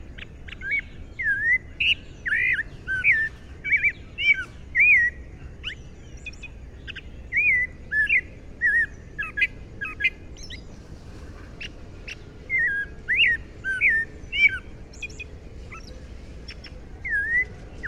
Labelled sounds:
Clay-colored Thrush (Turdus grayi)
- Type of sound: song
- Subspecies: yucatanensis
- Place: Ejido Tlacoteno, Minatitlan, Mexico
- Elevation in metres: 30
- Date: 2016-04-19 06:00